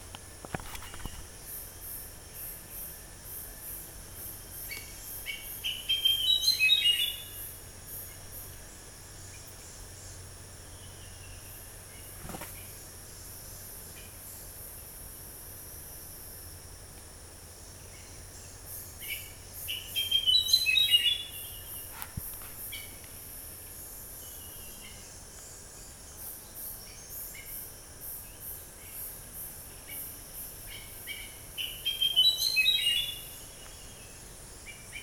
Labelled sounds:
Visayan Bulbul (Hypsipetes guimarasensis)
- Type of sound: song
- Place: Sibaliw Research Station Panay, Philippines
- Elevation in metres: 800
- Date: 2017-03-13 15:30